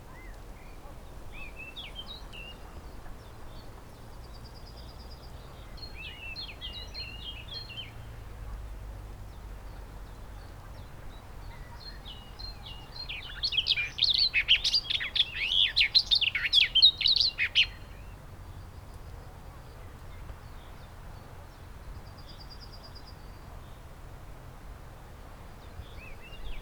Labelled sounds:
Barred Warbler (Curruca nisoria)
- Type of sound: song